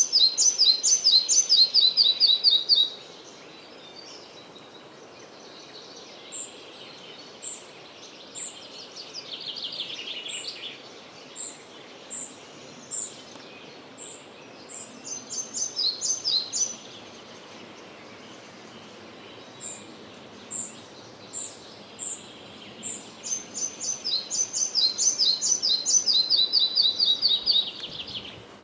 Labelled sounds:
Red-breasted Flycatcher (Ficedula parva)